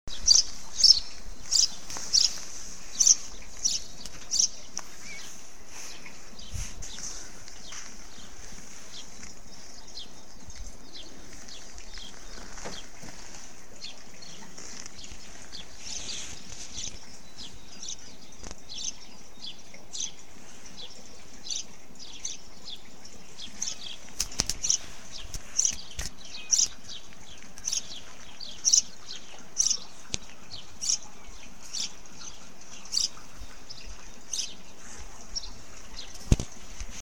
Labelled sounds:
House Sparrow (Passer domesticus)
- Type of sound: call
- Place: Laajakallio, Kirkkonummi, Uusimaa, Finland
- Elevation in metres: 30
- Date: 2013-04-14 12:46